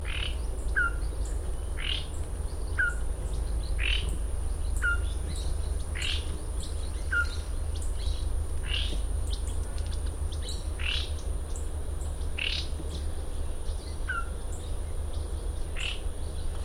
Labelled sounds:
Sinaloa Wren (Thryophilus sinaloa)
- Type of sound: call
- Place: Rancho la Palma, San Joaquin, Cuauhtémoc, Colima, Mexico
- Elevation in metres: 750
- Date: 2016-08-25 17:00